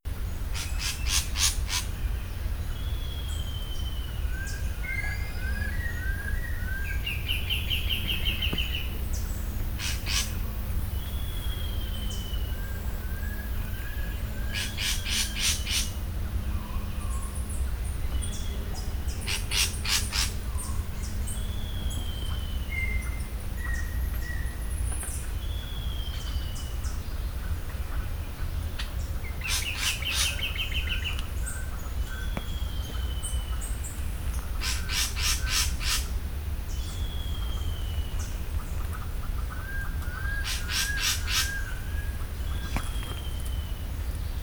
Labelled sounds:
Red-throated Ant Tanager (Habia fuscicauda)
- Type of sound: call
- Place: Pipeline Road, Soberania National Park, Panama
- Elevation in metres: 70
- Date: 2017-03-21 07:31
- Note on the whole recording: A foraging pair